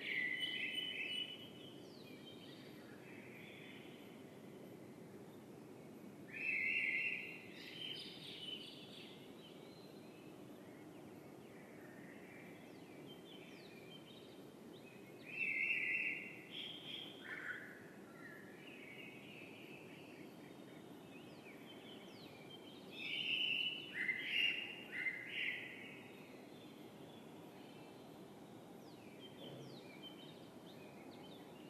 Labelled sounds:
Chinese Blackbird (Turdus mandarinus)